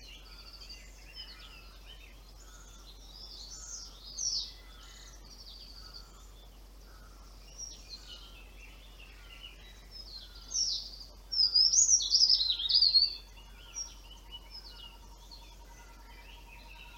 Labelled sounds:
Scaly-breasted Cupwing (Pnoepyga albiventer)
- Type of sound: song